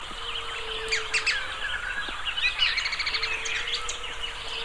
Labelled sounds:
Mouse-colored Tyrannulet (Phaeomyias murina)
- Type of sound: call
- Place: Canoabo area, Carabobo, Venezuela
- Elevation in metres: 200
- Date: 1997-03-16 10:00
- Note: ID certainty 90%. (Archiv. tape 56 side A track 36 seq. A)